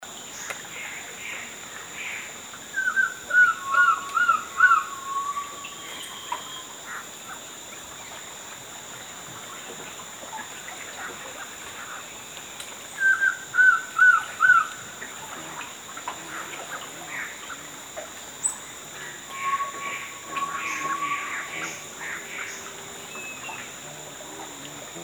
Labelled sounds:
Collared Trogon (Trogon collaris)
- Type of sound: song
- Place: Rio Teuini, Serginal Tupy, Pauini, Amazonas, Brazil
- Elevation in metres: 100
- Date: 2013-05-07 08:00